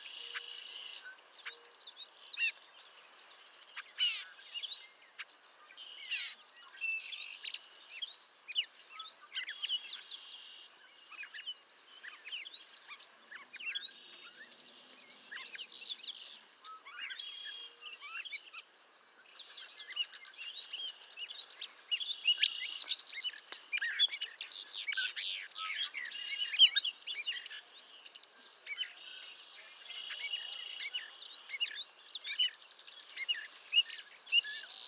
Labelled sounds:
Grey Catbird (Dumetella carolinensis)